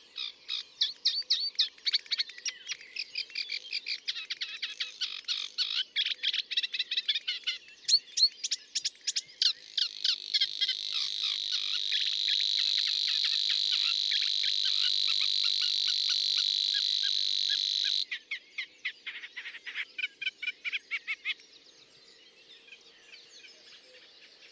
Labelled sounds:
Savi's Warbler (Locustella luscinioides)